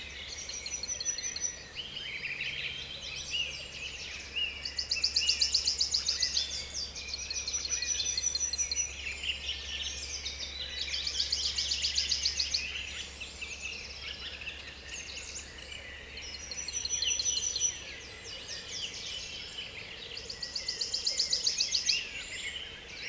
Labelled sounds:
Tree Pipit (Anthus trivialis)